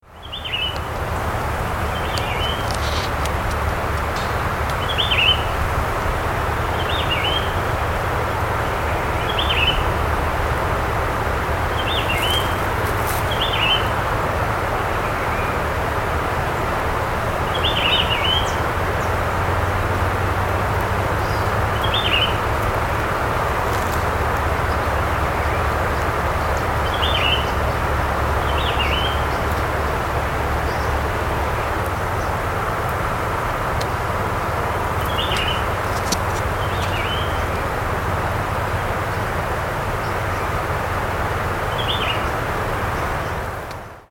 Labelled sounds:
Rufous-browed Peppershrike (Cyclarhis gujanensis)
- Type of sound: song
- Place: Garzon, Huila, Colombia
- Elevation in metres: 745
- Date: 2015-10-20 11:00